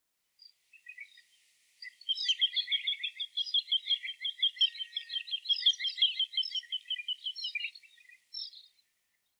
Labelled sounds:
Little Ringed Plover (Charadrius dubius)
- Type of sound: call, flight call
- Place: Montilly, Allier, Auvergne, France
- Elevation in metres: 200
- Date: 2015-07-23 11:49